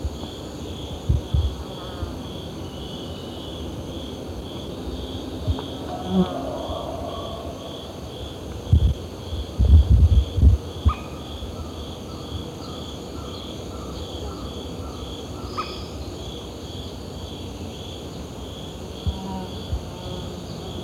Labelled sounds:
Pompadour Cotinga (Xipholena punicea)
- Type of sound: call